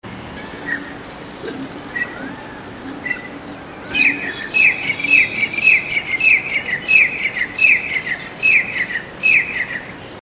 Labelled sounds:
Grey Francolin (Ortygornis pondicerianus)
- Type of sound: song
- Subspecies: interpositus
- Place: Shapura House, Bani Park, Jaipur, Rajastan, India
- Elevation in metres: 200
- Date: 2011-03-09
- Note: A couple of birds in the neighboring garden across the street